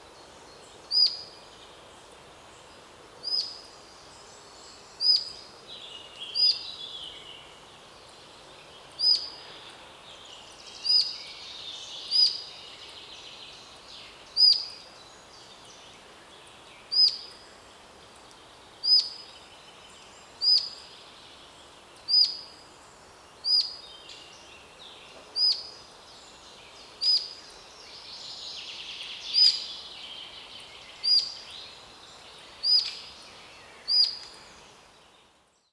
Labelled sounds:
Collared Flycatcher (Ficedula albicollis)